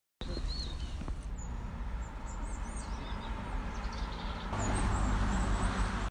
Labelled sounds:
European Robin (Erithacus rubecula)
- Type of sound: song
- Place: Prague, Hlavní město Praha, Hlavní město Praha, Czech Republic
- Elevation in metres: 220
- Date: 2018-11-07 17:00
- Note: Smaller passerine (size of great tit) with pale chest. Singing under light of city lamp (seen after dusk)